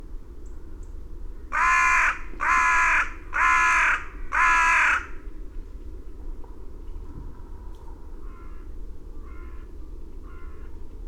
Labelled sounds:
Carrion Crow (Corvus corone)
- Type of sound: call
- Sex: male
- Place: Ryedale District (near West Lutton), North Yorkshire, England, United Kingdom
- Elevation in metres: 100
- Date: 2008-02-08 07:16
- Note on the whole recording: Carrion crow calls ... parabolic recorder ... not filtered